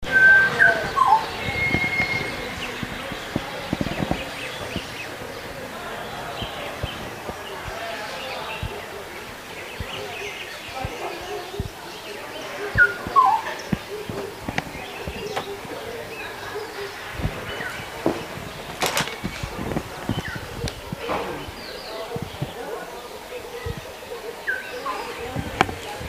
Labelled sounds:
Black-headed Oriole (Oriolus larvatus)
- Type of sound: song
- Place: Lake Nakuru National Park, Kenya
- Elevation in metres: 1700
- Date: 2011-05-15